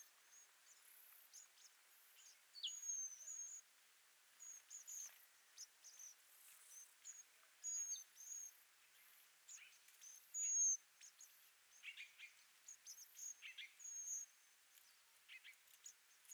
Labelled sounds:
White-browed Tit-warbler (Leptopoecile sophiae)